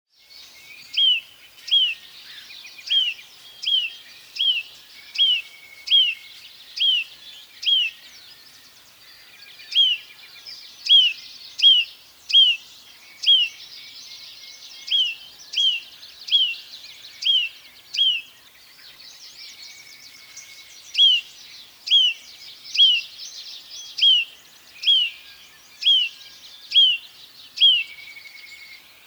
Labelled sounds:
Hutton's Vireo (Vireo huttoni)
- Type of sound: song
- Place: Bird and Butterfly Garden, Tijuana River Valley Regional Park, San Diego Co, California, United States
- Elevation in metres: 10
- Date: 2022-06-11 06:29